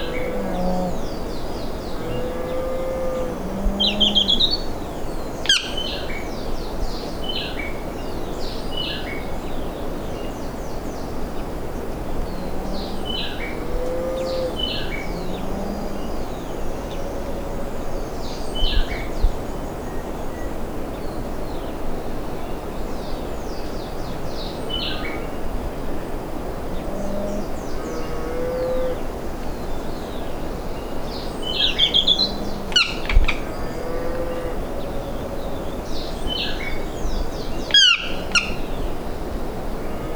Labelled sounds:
Choco Tyrannulet (Zimmerius albigularis)
- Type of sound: dawn song